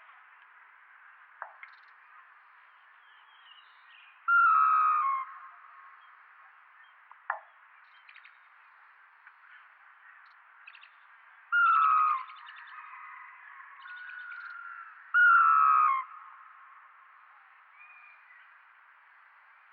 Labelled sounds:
White-shouldered Ibis (Pseudibis davisoni)
- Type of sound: call